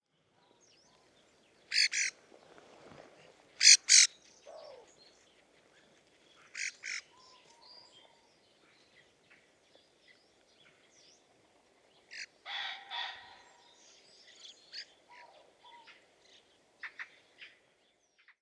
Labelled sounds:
Dusky Thrush (Turdus eunomus)
- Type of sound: flight call
- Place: Muraviovka Park, Russian Federation
- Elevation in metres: 120
- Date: 2016-05-05 05:41